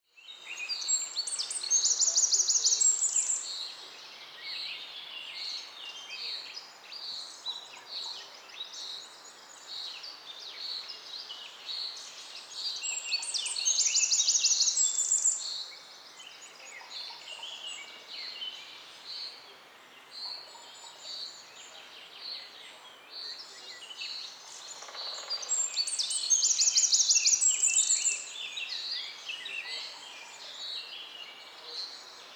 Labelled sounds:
Eurasian Wren (Troglodytes troglodytes)
- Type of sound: song
- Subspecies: hyrcanus
- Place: Naharkhoran trail, Gorgan, Golestan Province, Iran
- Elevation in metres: 650
- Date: 2022-04-26 07:30